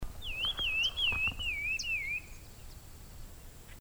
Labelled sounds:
Rufous-browed Peppershrike (Cyclarhis gujanensis)
- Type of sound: call
- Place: Campo Avalos, Rio Mirinay-cerca Casco Cambai, Monte Caseros, Corrientes, Argentina
- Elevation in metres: 80
- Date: 2010-08-19